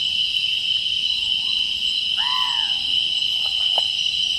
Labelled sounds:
Blyth's Frogmouth (Batrachostomus affinis)
- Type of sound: call
- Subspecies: affinis
- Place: Panti Bird Sanctuary, Johor, Malaysia
- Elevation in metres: 30
- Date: 2014-07-20 05:30